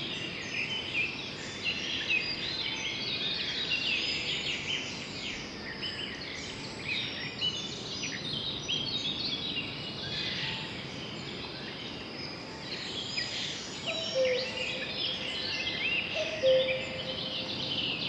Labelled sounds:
Common Cuckoo (Cuculus canorus)